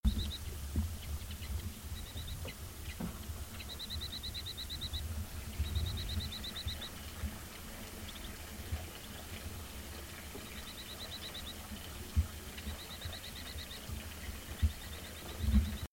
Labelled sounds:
Karoo Eremomela (Eremomela gregalis)
- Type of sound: call
- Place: Aberdeen Plain (near Rietbron), Western District, Eastern Cape, South Africa
- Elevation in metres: 800
- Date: 2015-05-31 11:30
- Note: Arid Karoo plains with Granaat bushes. Interaction between 5 Karoo Eremomelas seen